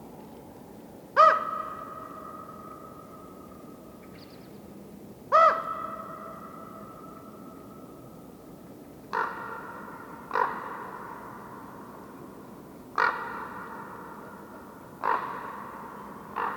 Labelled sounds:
Northern Raven (Corvus corax)